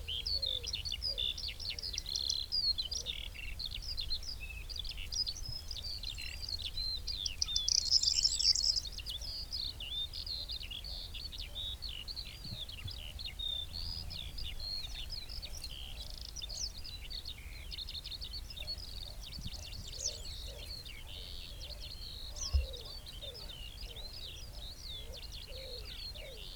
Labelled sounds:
Corn Bunting (Emberiza calandra)
- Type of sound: song